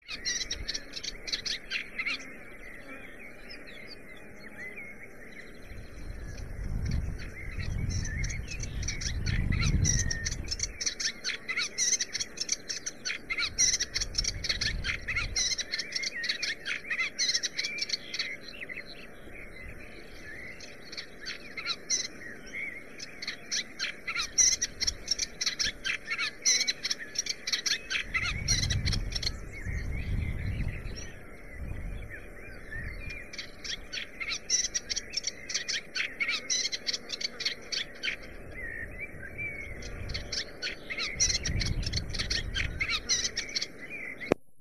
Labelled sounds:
Eastern Olivaceous Warbler (Iduna pallida)
- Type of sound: song
- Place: Lesbos Prefecture, North Aegean, Egeo, Greece
- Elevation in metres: 10
- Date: 2013-04-30 18:30